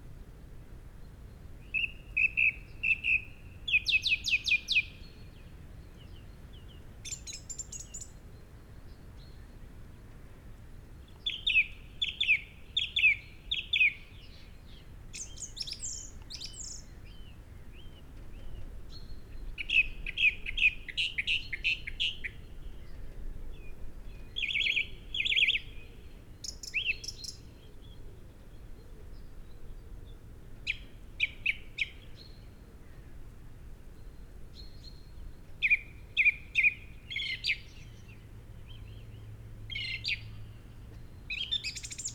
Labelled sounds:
Song Thrush (Turdus philomelos)
- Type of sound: song